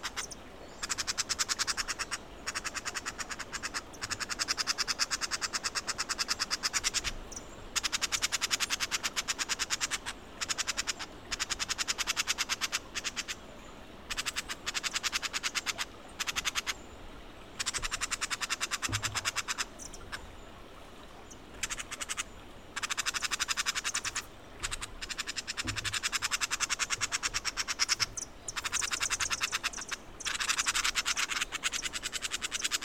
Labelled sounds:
Yellow-throated Scrubwren (Neosericornis citreogularis)